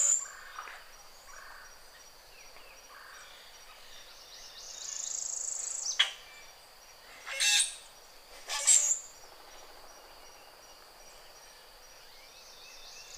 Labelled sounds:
Common Grackle (Quiscalus quiscula)
- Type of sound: song